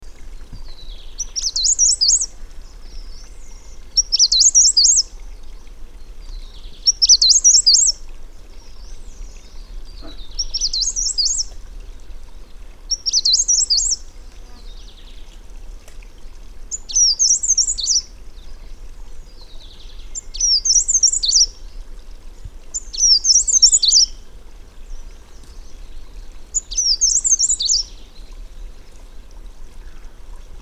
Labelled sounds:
Grey-hooded Warbler (Phylloscopus xanthoschistos)
- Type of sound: song
- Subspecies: xanthoschistos
- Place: Devalsari, Uttarakhand, India
- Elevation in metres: 2050
- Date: 2018-03-18 09:32
- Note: A very common songster in all areas at this altitude